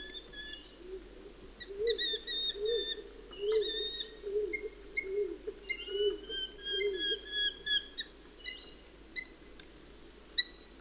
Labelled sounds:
Eurasian Hobby (Falco subbuteo)
- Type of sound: song